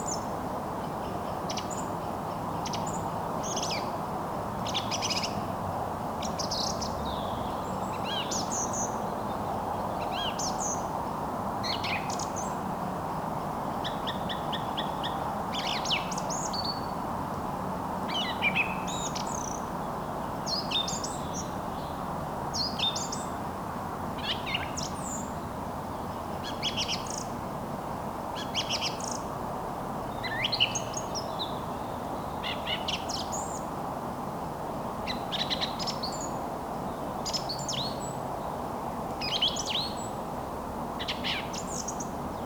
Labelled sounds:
Song Thrush (Turdus philomelos)
- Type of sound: song